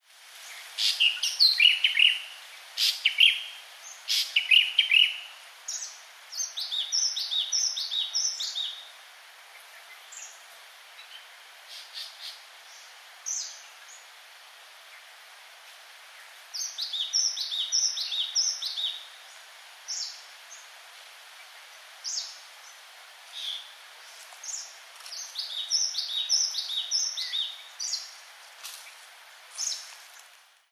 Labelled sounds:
Bronzed Drongo (Dicrurus aeneus)
- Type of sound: call
- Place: Chinnar; Idukki, Kerala, India
- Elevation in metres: 500
- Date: 2015-09-20 11:00